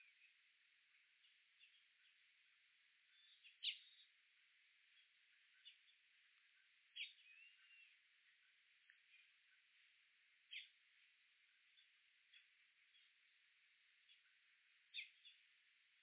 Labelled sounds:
Flame-rumped Tanager (Ramphocelus flammigerus)